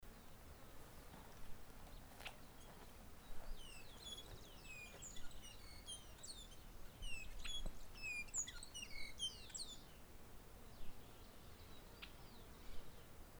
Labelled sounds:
Greyish Baywing (Agelaioides badius)
- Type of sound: song
- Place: Reserva Pedro Luro, Toay, La Pampa, Argentina
- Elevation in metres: 190
- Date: 2011-11-13